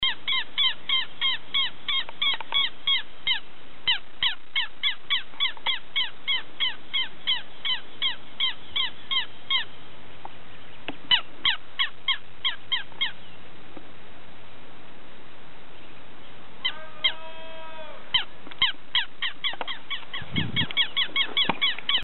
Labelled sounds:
Southern Lapwing (Vanellus chilensis)
- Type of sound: call
- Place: Parque Natural La Macarena, Colombia
- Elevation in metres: 500
- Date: 2008-05-17 06:15